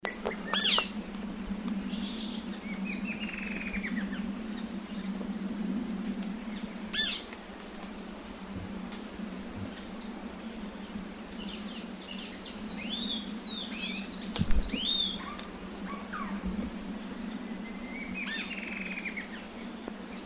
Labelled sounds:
Black-throated Grosbeak (Saltator fuliginosus)
- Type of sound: call
- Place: Juquitiba, São Paulo, Brazil
- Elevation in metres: 700
- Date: 2011-04-06 06:30